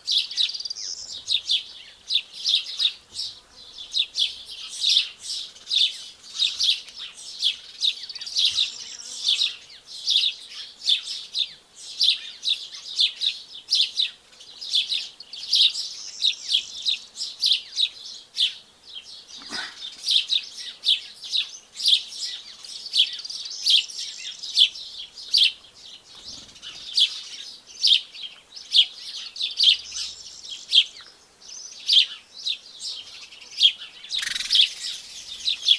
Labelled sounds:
House Sparrow (Passer domesticus)